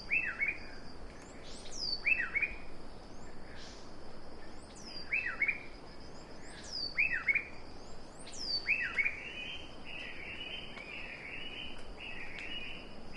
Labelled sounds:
Grey-breasted Wood Wren (Henicorhina leucophrys)
- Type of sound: song